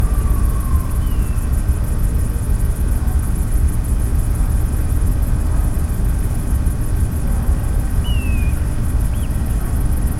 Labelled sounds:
European Golden Plover (Pluvialis apricaria)
- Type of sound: nocturnal flight call
- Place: Nationalparkzentrum Wattenmeer (near Cuxhaven), Niedersachsen, Germany
- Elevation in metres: 10
- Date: 2023-08-11 02:00